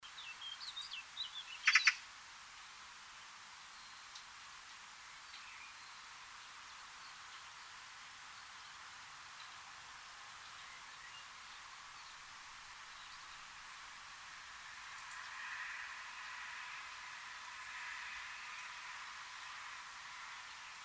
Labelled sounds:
Eurasian Magpie (Pica pica)
- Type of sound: call
- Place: Mammendorf, Oberbayern, Bayern, Germany
- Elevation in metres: 550
- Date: 2017-06-09 09:00